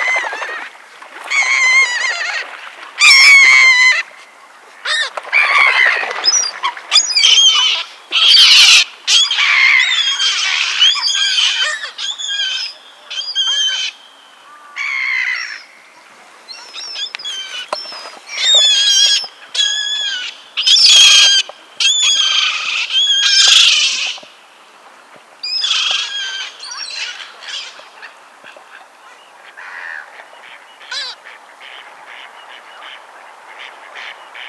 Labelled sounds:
Ring-billed Gull (Larus delawarensis)